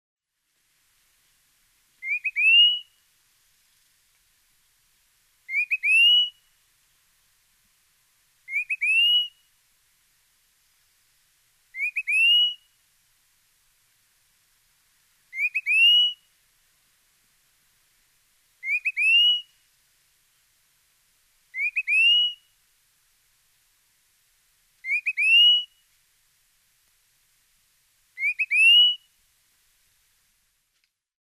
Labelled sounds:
Red-shouldered Vanga (Calicalicus rufocarpalis)
- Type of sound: song
- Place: La Table, Toliara, Madagascar
- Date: 2012-10-17 16:00